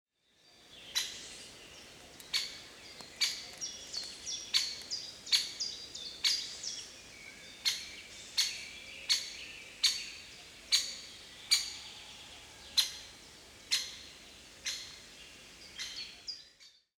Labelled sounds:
Great Spotted Woodpecker (Dendrocopos major)
- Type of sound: call
- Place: Svalovychi, Lyubeshivs'kyi district, Volyn Oblast, Ukraine
- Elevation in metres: 140
- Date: 2023-05-17 08:05
- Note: High-pass filtered. ls14 + stereo clippy em172